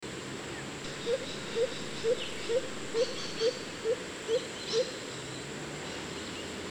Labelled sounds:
Pheasant Coucal (Centropus phasianinus)
- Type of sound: song
- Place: Mount Molloy, Atherton Tableland Qld, Australia
- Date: 2011-12-23 16:34